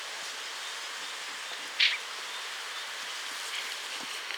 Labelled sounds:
Lesser Grey Shrike (Lanius minor)
- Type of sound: call, dry call
- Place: Poussan, Hérault, Occitanie, France
- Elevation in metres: 50
- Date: 2018-05-21 15:00